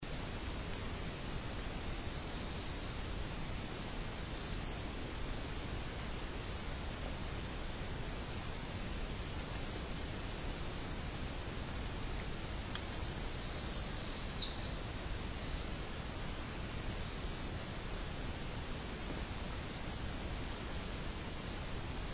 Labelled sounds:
Townsend's Warbler (Setophaga townsendi)
- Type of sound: song
- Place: Empress Mountain, Sooke Hills, Vancouver Island, British Columbia, Canada
- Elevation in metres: 600
- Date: 2011-06-10 10:00
- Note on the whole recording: Multiple individuals singing